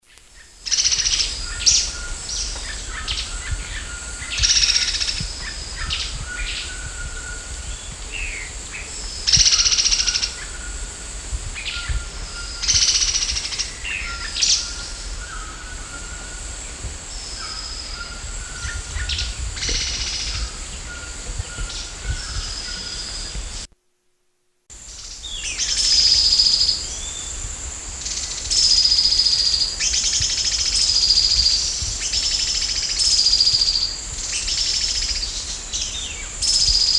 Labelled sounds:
Spot-winged Antbird (Myrmelastes leucostigma)
- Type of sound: call
- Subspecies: subplumbeus
- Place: Orellana: 'Maxus' road km 37 (27 km SSE Pompeya), Ecuador
- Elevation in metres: 250
- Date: 1994-11-12